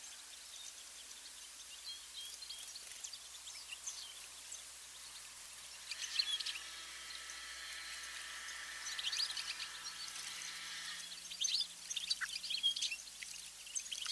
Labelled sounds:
European Goldfinch (Carduelis carduelis)